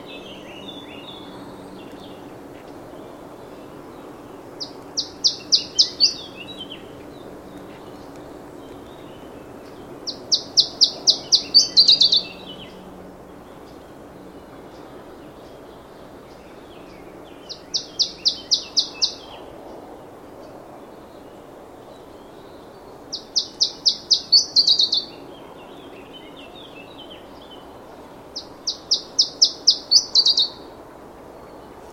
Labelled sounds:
Iberian Chiffchaff (Phylloscopus ibericus)
- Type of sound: song